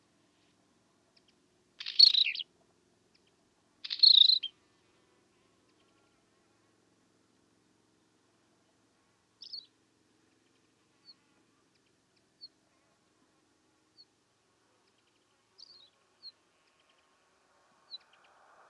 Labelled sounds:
Northern Wheatear (Oenanthe oenanthe)
- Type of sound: song
- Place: Arrondissement de Carpentras (near Bédoin), Vaucluse, Provence-Alpes-Côte d'Azur, France
- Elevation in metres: 1800
- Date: 2022-05-16 09:00